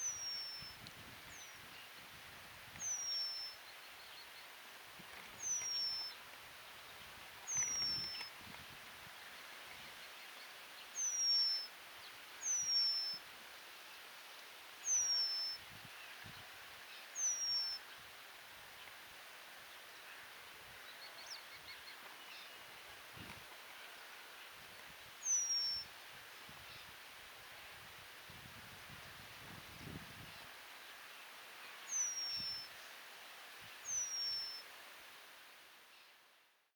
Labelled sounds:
Eurasian Penduline Tit (Remiz pendulinus)
- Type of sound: call